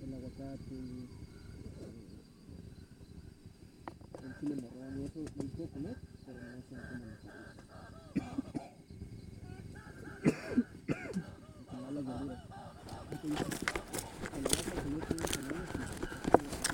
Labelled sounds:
Townsend's Shearwater (Puffinus auricularis)
- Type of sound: call